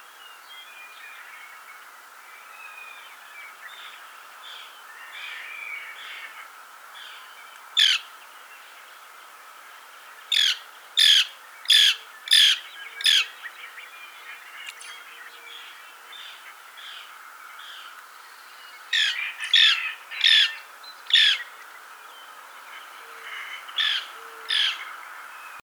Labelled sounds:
Lewis's Woodpecker (Melanerpes lewis)
- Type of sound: call